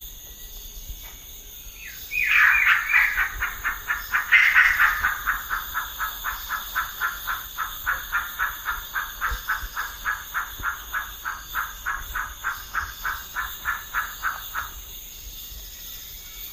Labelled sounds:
Malayan Peacock-Pheasant (Polyplectron malacense)
- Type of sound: call
- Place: Taman Negara, Pahang, Malaysia
- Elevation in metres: 50
- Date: 2010-08-09